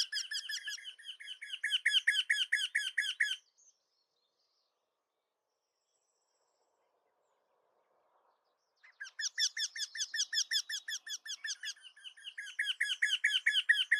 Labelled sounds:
Eurasian Wryneck (Jynx torquilla)